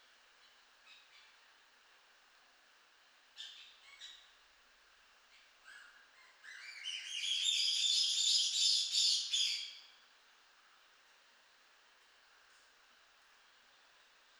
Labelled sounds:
White-collared Swift (Streptoprocne zonaris)
- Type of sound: song